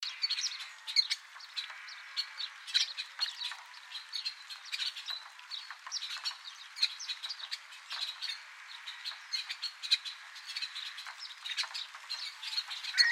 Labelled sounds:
Yellow-shouldered Blackbird (Agelaius xanthomus)
- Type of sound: call
- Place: Lajas, Parguera, Lajas, Puerto Rico
- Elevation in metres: 20
- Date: 2016-03-12 14:00